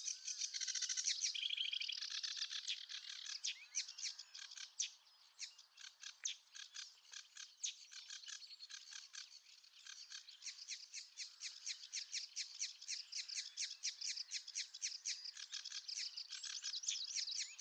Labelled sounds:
Sedge Warbler (Acrocephalus schoenobaenus)
- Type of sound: song